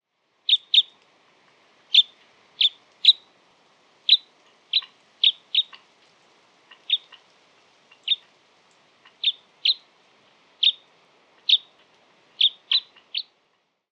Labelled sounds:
Red Crossbill (Loxia curvirostra)
- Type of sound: call
- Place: Järnäsklubb, Nordmaling Municipality, Västerbottens län, Sweden
- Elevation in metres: 10
- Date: 2023-10-25 10:00
- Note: SNR 51dB (ISO/ITU). Call type N8/X